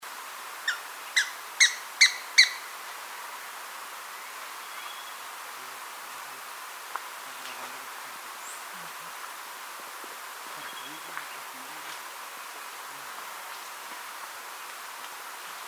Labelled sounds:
Black-throated Tody-Tyrant (Hemitriccus granadensis)
- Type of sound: song
- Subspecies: lehmanni
- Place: RNA El Dorado, Sierra de Santa Marta, Magdalena, Colombia
- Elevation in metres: 2300
- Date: 2007-02-09 10:37